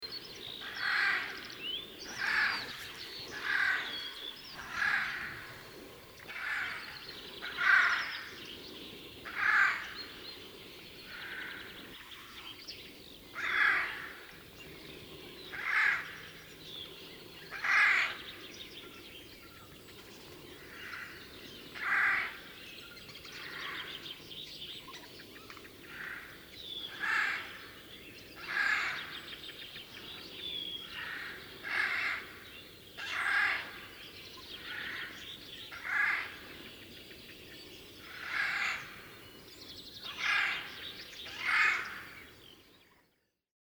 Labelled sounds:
Eurasian Jay (Garrulus glandarius)
- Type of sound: imitation
- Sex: female, male
- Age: adult
- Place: Helgøya, Ringsaker, Hedmark, Norway
- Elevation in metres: 280
- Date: 2022-04-15 08:46
- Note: Western Jackdaw imitation